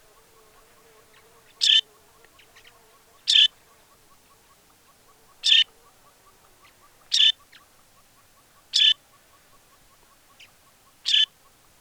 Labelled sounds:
Great Grey Shrike (Lanius excubitor)
- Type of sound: song